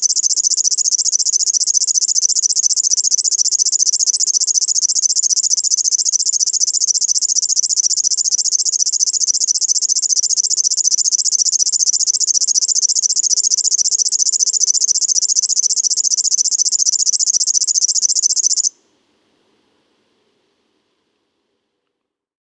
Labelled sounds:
River Warbler (Locustella fluviatilis)
- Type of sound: song